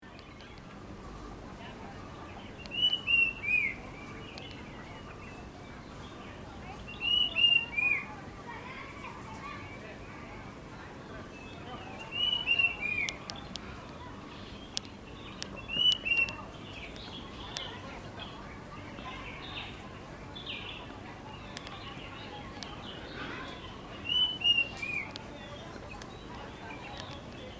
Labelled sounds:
Puff-throated Babbler (Pellorneum ruficeps)
- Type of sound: song
- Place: Mahabaleshwar, Satara, Maharashtra, India
- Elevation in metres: 1300
- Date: 2014-04-14 10:30
- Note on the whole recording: The bird was seen foraging under bushes